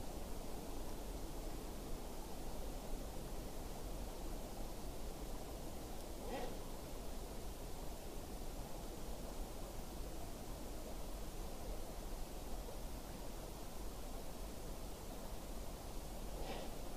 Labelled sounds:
Eurasian Eagle-Owl (Bubo bubo)